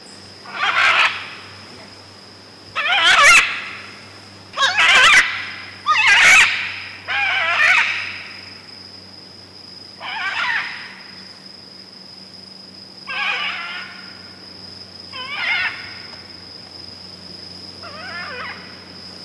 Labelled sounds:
Red-and-green Macaw (Ara chloropterus)
- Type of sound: flight call
- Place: Upper escalera, Bolivar, Venezuela
- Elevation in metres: 1000
- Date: 2002-08-01 17:00
- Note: ID certainty 100%. (Archiv. tape 157 side B track 22 seq. A)